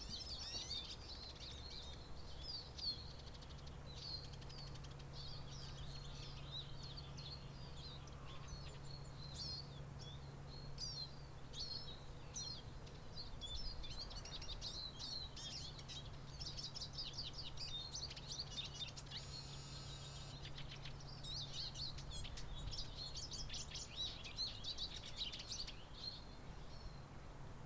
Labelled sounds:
Eurasian Siskin (Spinus spinus)